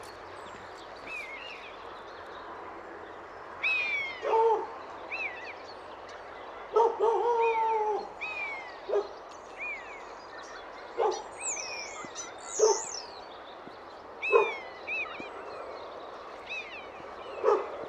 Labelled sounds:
Common Buzzard (Buteo buteo)
- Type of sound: call
- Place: Plélan-le-Grand, Ille-et-Vilaine, Bretagne, France
- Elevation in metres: 130
- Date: 2021-02-27 10:48
- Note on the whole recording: Tascam DR05 - Dodotronic parabole. 4 individus